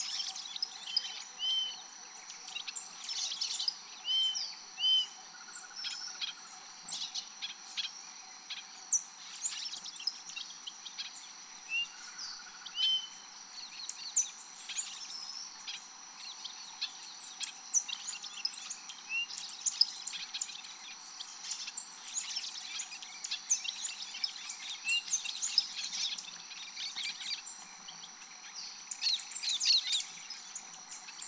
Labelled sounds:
Golden-rumped Euphonia (Chlorophonia cyanocephala)